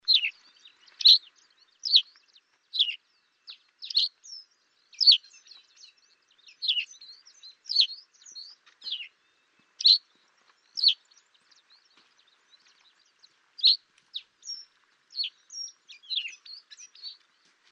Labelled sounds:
Nicholson's Pipit (Anthus nicholsoni)
- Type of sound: song
- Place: Sani Pass road, Kwazulu-Natal, South Africa
- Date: 2014-10-28 08:00